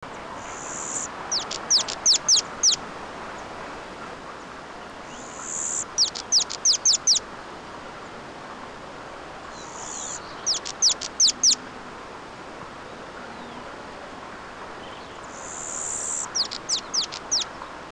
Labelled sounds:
Ash-breasted Sierra Finch (Geospizopsis plebejus)
- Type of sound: song
- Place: Tambomachay - near Cusco city, Peru
- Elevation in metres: 3725
- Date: 2008-02-15 07:30